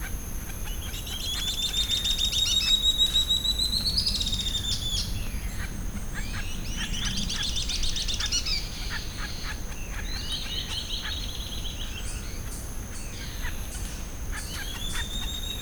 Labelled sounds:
Ocellated Antbird (Phaenostictus mcleannani)